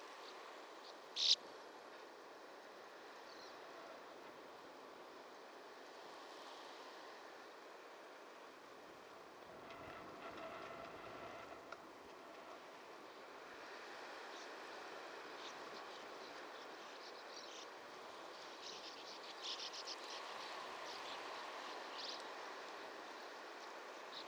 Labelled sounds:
Sand Martin (Riparia riparia)